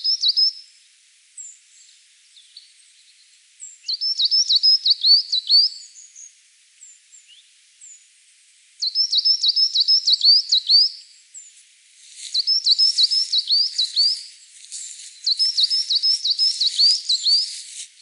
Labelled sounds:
Coal Tit (Periparus ater)
- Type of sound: song